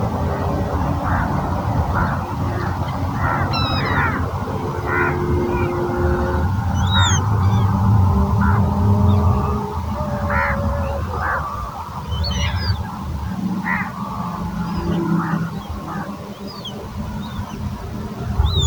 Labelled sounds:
Caspian Tern (Hydroprogne caspia)
- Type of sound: call, flight call, song
- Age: adult
- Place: Kancheepuram (near Thiruvidanthai), Tamil Nadu, India
- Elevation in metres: 0
- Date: 2022-02-13 08:00
- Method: in the hand